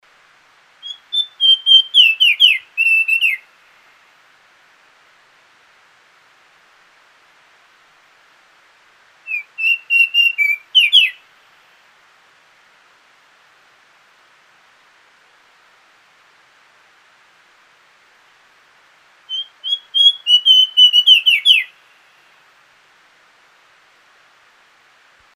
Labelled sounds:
Mountain Blackeye (Zosterops emiliae)
- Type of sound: song
- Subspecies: emiliae
- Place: Mount Kinabalu, Sabah, Borneo, Malaysia
- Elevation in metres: 3600
- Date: 2008-07-05